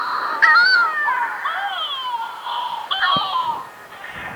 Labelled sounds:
Yelkouan Shearwater (Puffinus yelkouan)
- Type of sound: call, song
- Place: Hyères, Var, Provence-Alpes-Côte d'Azur, France
- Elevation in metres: 60
- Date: 2017-06-20 23:00